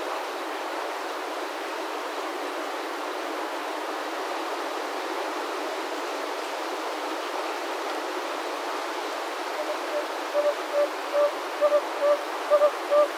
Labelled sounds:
Whiskered Screech Owl (Megascops trichopsis)